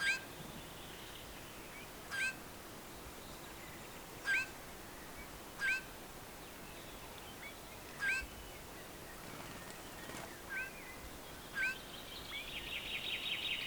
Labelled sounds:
Azores Bullfinch (Pyrrhula murina)